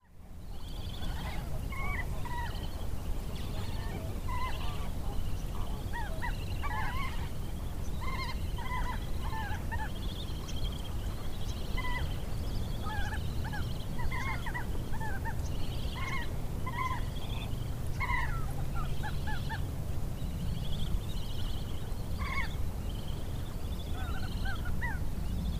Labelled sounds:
Crab-plover (Dromas ardeola)
- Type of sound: begging call, call
- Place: Khorr al Beida, Umm Al Quwain, United Arab Emirates
- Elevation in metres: 0
- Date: 2014-11-07 16:30
- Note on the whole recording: Eighty birds had just departed their roosting site following a very high tide and settled on the newly exposed mud flats, waiting for the tide to drop a little further before they could begin feeding. A good proportion of the flock were juveniles and these called incessantly, as they stood in close proximity to their parent. The louder call at 00:35 is a juvenile flying close overhead with an adult to settle in the main flock. Same flock is featured on XC201853